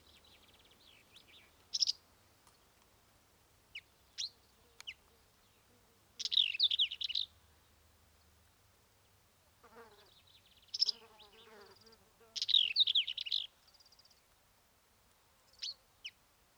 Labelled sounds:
Western Black-eared Wheatear (Oenanthe hispanica)